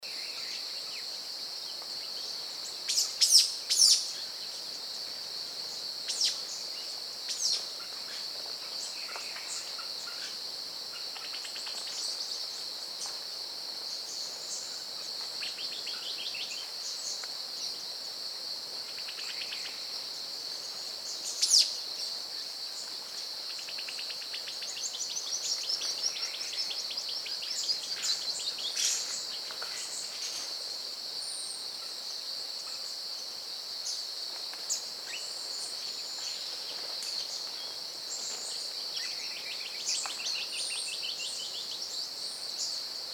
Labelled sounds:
McGregor's Cuckooshrike (Malindangia mcgregori)
- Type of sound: call, song
- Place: New Bataan, Compostela Valley, Davao Region, Philippines
- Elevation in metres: 1200
- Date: 2020-02-15 08:01